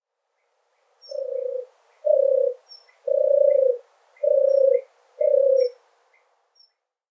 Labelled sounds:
European Turtle Dove (Streptopelia turtur)
- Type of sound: song
- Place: Bressolles, Allier, Auvergne, France
- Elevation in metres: 220
- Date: 2015-07-13 19:50